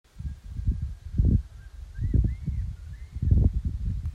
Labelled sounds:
Crested Serpent Eagle (Spilornis cheela)
- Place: Shangrao Shi, Jiangxi Sheng, China
- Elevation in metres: 70
- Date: 2021-02-12 11:30